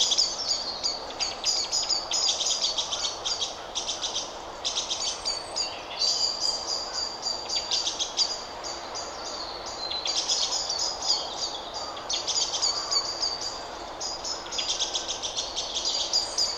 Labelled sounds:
Common Blackbird (Turdus merula)